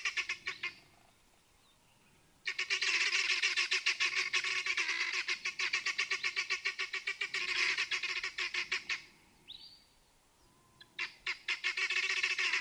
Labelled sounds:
Helmeted Guineafowl (Numida meleagris)
- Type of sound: alarm call